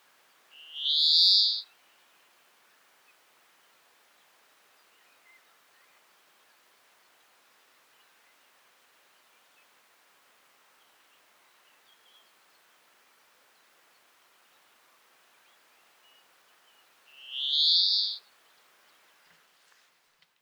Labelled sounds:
European Greenfinch (Chloris chloris)
- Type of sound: song